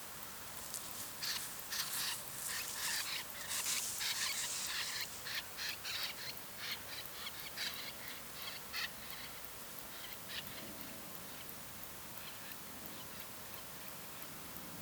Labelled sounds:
Common Snipe (Gallinago gallinago)
- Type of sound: flight call, nocturnal flight call
- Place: Gif-sur-Yvette, Essonne, Île-de-France, France
- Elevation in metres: 60
- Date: 2020-11-29 17:30